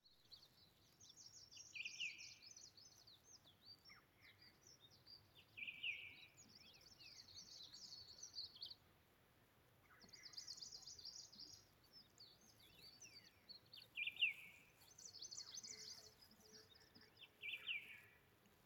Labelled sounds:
Elliot's Laughingthrush (Trochalopteron elliotii)
- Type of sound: song
- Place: Yushu, Qinghai, China
- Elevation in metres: 4200
- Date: 2023-06-25 09:16